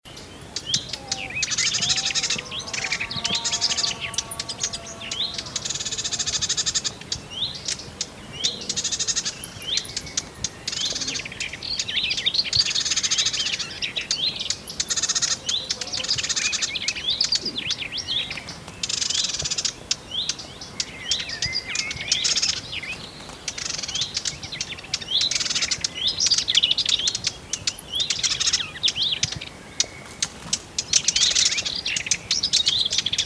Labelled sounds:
Lesser Whitethroat (Curruca curruca)
- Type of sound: alarm call, call, song
- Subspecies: curruca
- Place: Hallands Väderö, Sweden
- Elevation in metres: 5
- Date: 2023-05-19 11:43